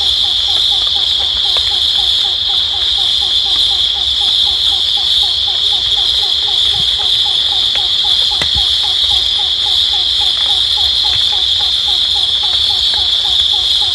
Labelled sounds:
Makira Owl (Athene roseoaxillaris)
- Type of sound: song